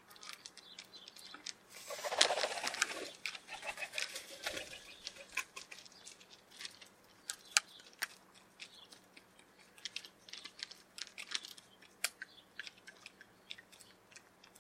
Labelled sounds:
Hooded Crow (Corvus cornix)